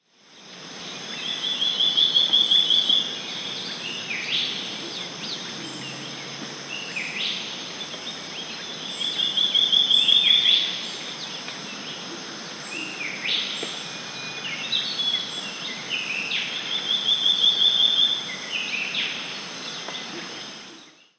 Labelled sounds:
Chestnut-throated Flycatcher (Myiagra castaneigularis)
- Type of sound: song
- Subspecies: whitneyi
- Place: Pipeline track, Colo y Suva, Viti Levu, Fiji
- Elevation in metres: 200
- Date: 2017-04-02 09:00